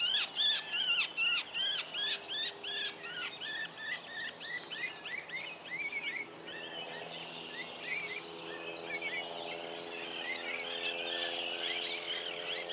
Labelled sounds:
Baltimore Oriole (Icterus galbula)
- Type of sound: alarm call
- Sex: female, male
- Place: Toronto Islands lighthouse, Ontario, Canada
- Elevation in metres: 70
- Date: 2015-05-17 09:00
- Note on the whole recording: Territorial dispute involving 2 males and 1 female. Males chasing each other flying in circles, landing in tree, fighting, falling 4m from tree to the ground while holding onto each other with their feet. Female watching and following. Normalized + 1200hz bypass filter